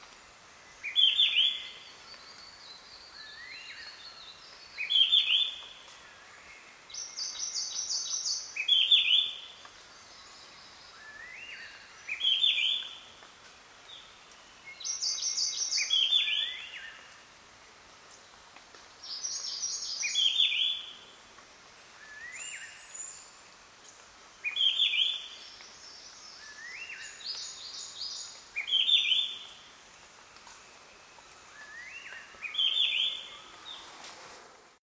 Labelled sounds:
Naga Wren-Babbler (Spelaeornis chocolatinus)
- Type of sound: song
- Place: Khonoma, Nagaland, India
- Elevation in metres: 2200
- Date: 2017-03-31 11:00
- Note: After I heard this bird up the hill above the famous Khonoma Nature Conservation & Tragopan Sanctuary parking lot and played the tape, it came towards me and showed really well while singing